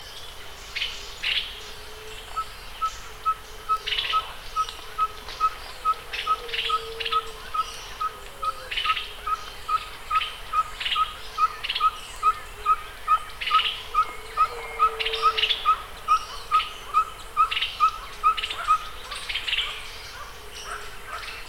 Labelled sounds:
Ferruginous Pygmy Owl (Glaucidium brasilianum)
- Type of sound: song
- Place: Pluma Hidalgo, Oaxaca, Mexico
- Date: 2001-03-14 10:00